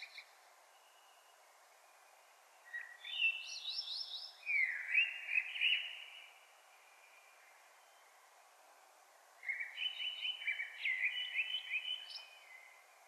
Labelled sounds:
Chinese Blackbird (Turdus mandarinus)